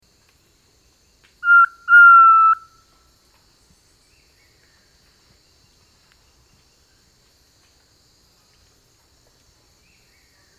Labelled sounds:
Ochre-striped Antpitta (Grallaria dignissima)
- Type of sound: song
- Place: Yasuní Research Station, Parque Nacional Yasuní, Orellana, Ecuador
- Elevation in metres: 250
- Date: 2010-08-22 07:00